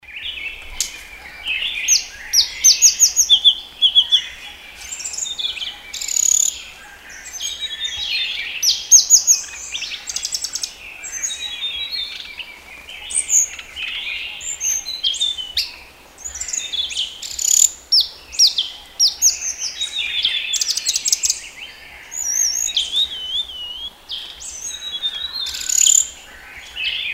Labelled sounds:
Blue-throated Blue Flycatcher (Cyornis rubeculoides)
- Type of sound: song
- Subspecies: dialilaemus
- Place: Hellfire Pass, Kanchanaburi, Thailand
- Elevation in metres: 200
- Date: 2012-01-27
- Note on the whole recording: Singing from a bamboo tangle